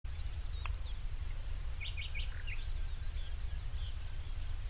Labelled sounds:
Tree Pipit (Anthus trivialis)
- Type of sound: flight call
- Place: el planerón, belchite, zaragoza, aragón, Spain
- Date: 2017-04-24
- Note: Audio grabado en un gran tarajal que rodea a una laguna en una zona de estepa árida. Ejemplar en migración